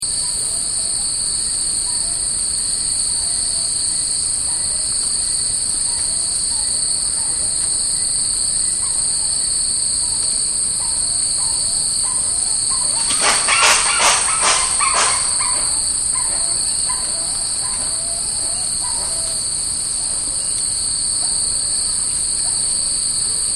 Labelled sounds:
Spix's Guan (Penelope jacquacu)
- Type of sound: call
- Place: Sachavacayoc Lodge, Tambopata, Peru
- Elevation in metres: 270
- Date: 2003-09-27 13:00